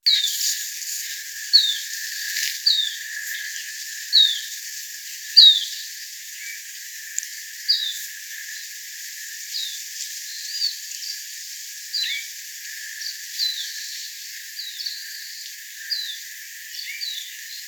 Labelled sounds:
Black Phoebe (Sayornis nigricans)
- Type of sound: call
- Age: adult
- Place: Johnson Log Pond, Coquille, Coos County, Oregon, United States
- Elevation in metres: 10
- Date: 2021-06-28 11:21